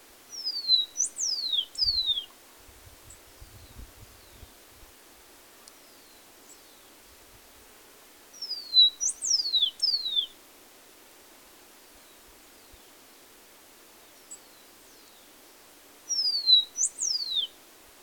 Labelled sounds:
Rufous-collared Sparrow (Zonotrichia capensis)
- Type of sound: song
- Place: El Guayabo (Neira, Caldas), Colombia
- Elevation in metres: 3400
- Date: 2024-02-29 10:53